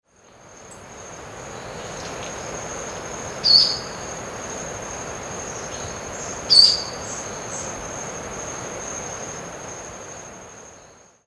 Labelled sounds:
Plain-brown Woodcreeper (Dendrocincla fuliginosa)
- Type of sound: call
- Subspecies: ridgwayi
- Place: Pichincha: Río Guaycuyacu, Ecuador
- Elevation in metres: 600
- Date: 2002-07-23 16:00